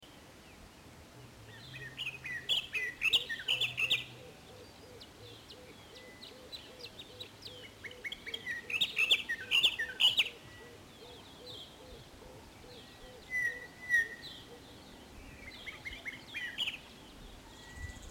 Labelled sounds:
Bush Blackcap (Sylvia nigricapillus)
- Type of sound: song
- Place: Clarens Mountain Estate, Clarens, Free State, South Africa
- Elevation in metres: 2000
- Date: 2017-12-25 05:30
- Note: One of a pair of birds seen in short, scrubby forest dominated by trees in the genera Leucosidea, Rhus and Euclea. During the recording three bursts of song are given, from 00:01 - 00:04, 00:07 - 00:11 and shorter version from 00:15 - 00:16